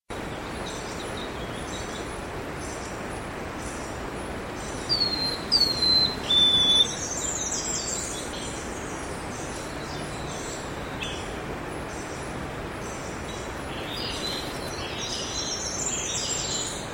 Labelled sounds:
Buff-breasted Mountain Tanager (Dubusia taeniata)
- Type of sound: song
- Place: Azulita area Merida, Venezuela
- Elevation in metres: 2500
- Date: 2009-04-25 00:00